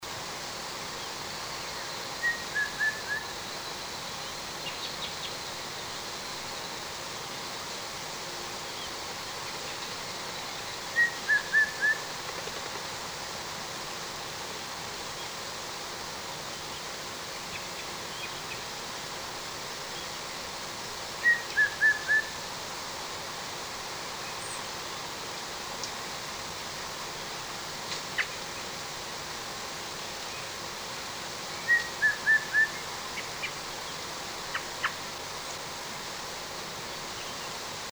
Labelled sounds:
Bay Antpitta (Grallaria capitalis)
- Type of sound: song
- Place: Huánuco: Carpish Tunnel, Peru
- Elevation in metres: 2760
- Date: 1983-08-07